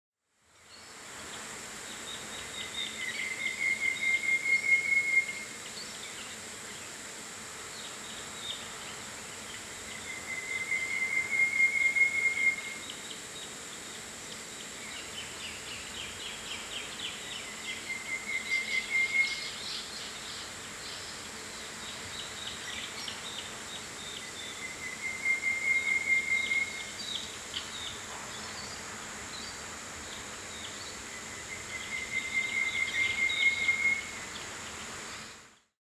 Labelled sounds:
Shining Flycatcher (Myiagra alecto)
- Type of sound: song
- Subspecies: wardelli
- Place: Russell River NP, Queensland, Australia
- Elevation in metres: 10
- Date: 2020-01-21 08:30